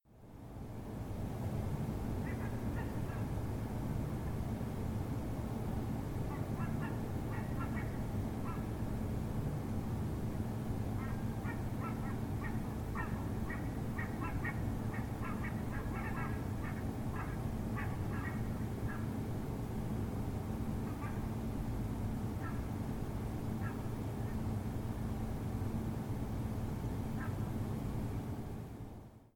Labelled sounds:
Barnacle Goose (Branta leucopsis)
- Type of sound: nocturnal flight call
- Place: Kisa Kulla (near Kisa), Kinda Municipality, Östergötlands län, Sweden
- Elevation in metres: 130
- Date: 2021-04-20 03:00